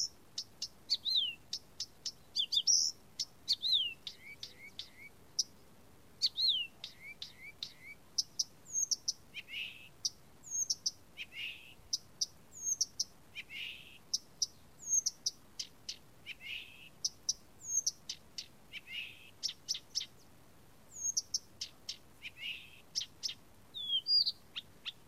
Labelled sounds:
Blyth's Reed Warbler (Acrocephalus dumetorum)
- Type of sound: song